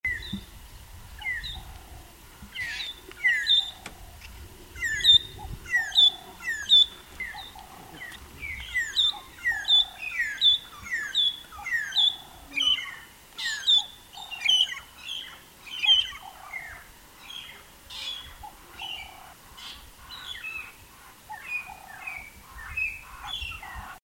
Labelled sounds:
Magpie Shrike (Urolestes melanoleucus)
- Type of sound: call
- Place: Borakalalo, North West, South Africa
- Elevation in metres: 1000
- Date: 2015-09-18 12:00